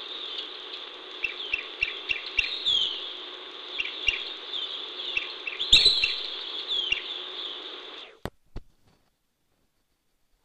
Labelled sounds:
Bar-throated Apalis (Apalis thoracica)
- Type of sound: call